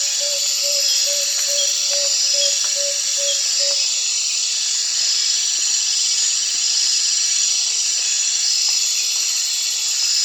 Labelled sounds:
Tawny-bellied Screech Owl (Megascops watsonii)
- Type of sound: song